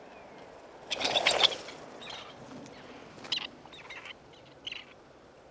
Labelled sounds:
Grey Partridge (Perdix perdix)
- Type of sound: flight call
- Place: Kreisfreie Stadt Frankfurt am Main (near Frankfurt), Darmstadt, Hessen, Germany
- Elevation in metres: 190
- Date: 2023-10-03 12:30
- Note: wing sound and calls from group of c. 12 ind. flying over